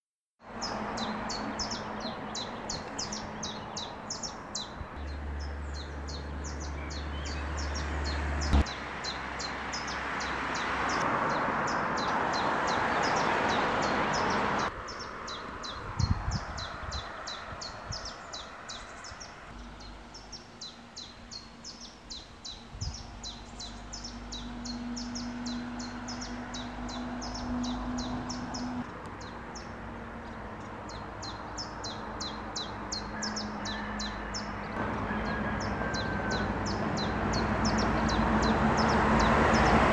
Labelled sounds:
Common Chiffchaff (Phylloscopus collybita)
- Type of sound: song
- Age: adult
- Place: Maubeuge, Nord, Hauts-de-France, France
- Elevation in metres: 140
- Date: 2020-06-22 14:00
- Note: still singing at 17 h. Registered with a cellphone near a road